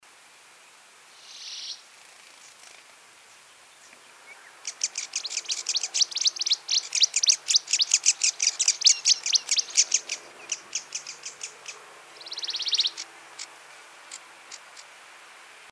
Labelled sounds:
Grey-backed Cisticola (Cisticola subruficapilla)
- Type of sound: song
- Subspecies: subruficapilla
- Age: adult
- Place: Cape of Good Hope NP, Western Cape, South Africa
- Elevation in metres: 120
- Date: 2019-10-18 10:34